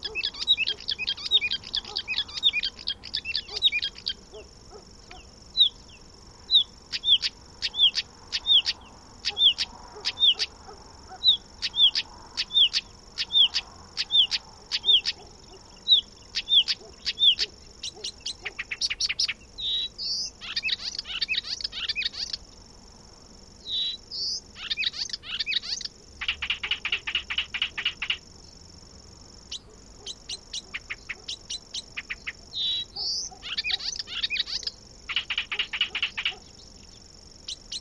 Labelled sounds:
Blyth's Reed Warbler (Acrocephalus dumetorum)
- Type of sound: song